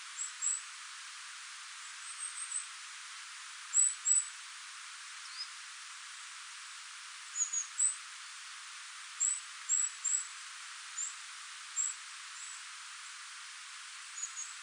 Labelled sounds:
Goldcrest (Regulus regulus)
- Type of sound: call